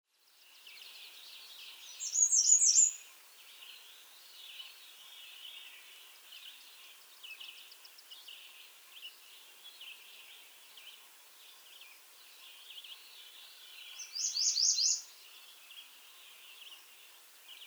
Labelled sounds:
American Redstart (Setophaga ruticilla)
- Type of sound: song
- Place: Tadoussac, La Haute-Côte-Nord, Québec, Canada
- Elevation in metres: 70
- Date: 2016-06-24 04:49